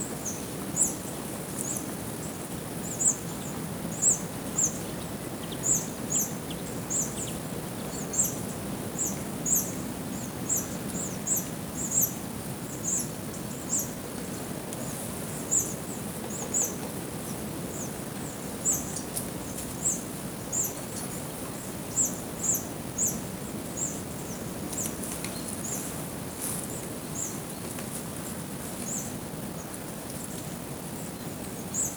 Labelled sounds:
Long-tailed Tit (Aegithalos caudatus)
- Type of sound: call